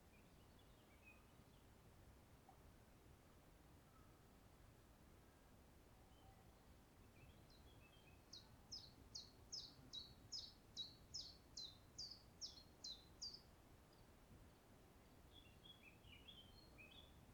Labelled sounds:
Common Chiffchaff (Phylloscopus collybita)